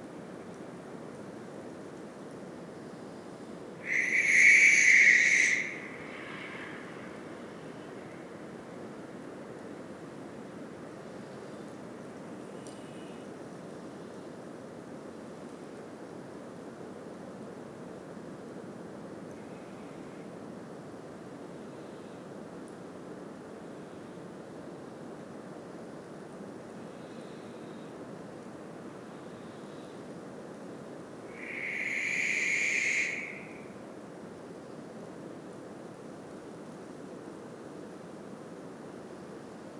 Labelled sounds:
Western Barn Owl (Tyto alba)